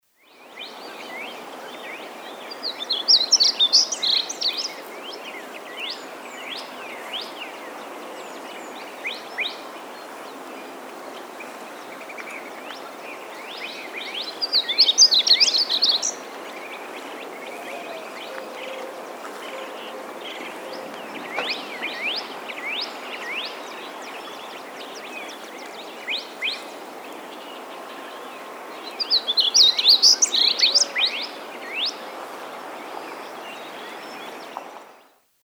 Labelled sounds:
Painted Bunting (Passerina ciris)
- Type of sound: song
- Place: Edinburg, Hidalgo, Texas, United States
- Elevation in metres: 20
- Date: 2017-04-26 08:00
- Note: Natural song from a bird perched on power line amid Prosopis-dominated open South Texas brushland